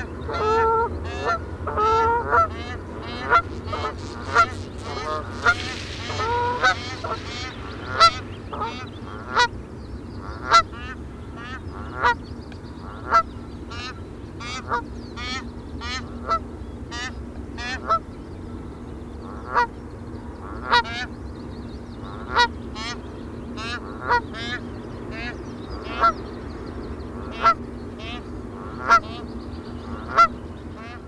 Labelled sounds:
Bar-headed Goose (Anser indicus)